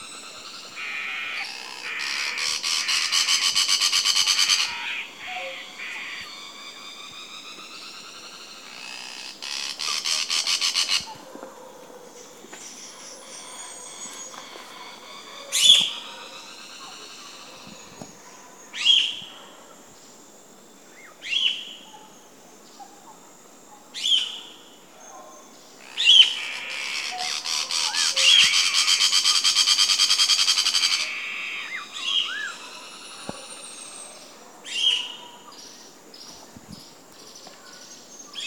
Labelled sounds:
Fire-tufted Barbet (Psilopogon pyrolophus)
- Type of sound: song
- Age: adult
- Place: Raub District (near Fraser's Hill), Pahang, Malaysia
- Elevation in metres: 1300
- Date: 2019-10-16 16:45